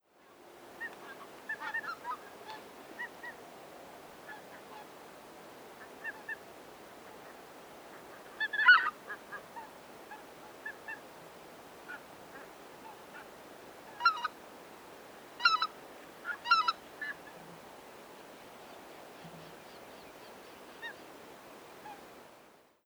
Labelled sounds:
Greater White-fronted Goose (Anser albifrons)
- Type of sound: flight call
- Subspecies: albifrons
- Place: Kukevere, Järva Parish, Järva maakond, Estonia
- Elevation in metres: 90
- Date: 2021-04-11 17:00